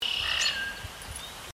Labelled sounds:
Bufflehead (Bucephala albeola)
- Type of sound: call
- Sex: female
- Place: Tama (near Burlington), Des Moines, Iowa, United States
- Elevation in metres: 220
- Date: 2019-04-13 18:00
- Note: About 100ft away in pond surrounded by deciduous woodland